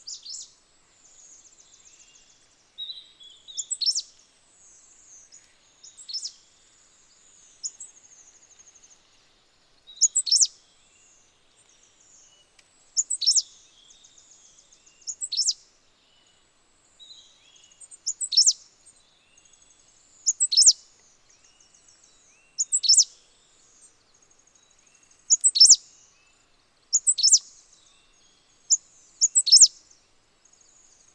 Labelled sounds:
Tytler's Leaf Warbler (Phylloscopus tytleri)
- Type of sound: song